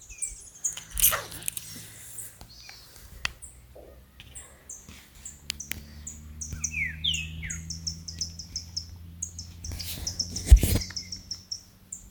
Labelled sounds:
Streaked Saltator (Saltator striatipectus)
- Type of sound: song